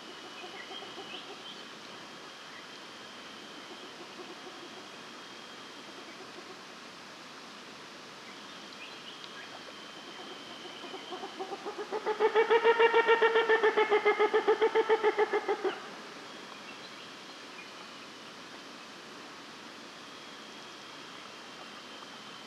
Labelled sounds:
Grey Teal (Anas gracilis)
- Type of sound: call